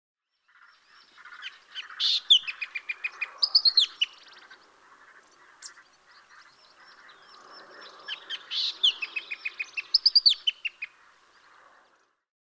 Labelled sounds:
Chestnut-vented Warbler (Curruca subcoerulea)
- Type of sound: song
- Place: Karoopoort, South Africa
- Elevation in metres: 750
- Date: 2017-09-18 07:00